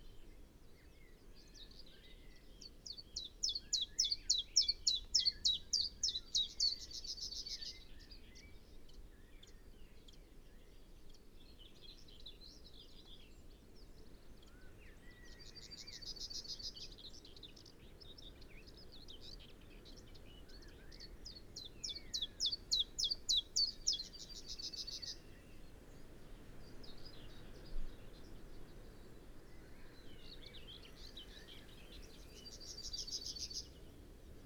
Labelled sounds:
Common Chiffchaff (Phylloscopus collybita)
- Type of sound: song
- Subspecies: collybita
- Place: Ryedale District (near Helperthorpe), North Yorkshire, England, United Kingdom
- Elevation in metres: 80
- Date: 2022-05-29 07:09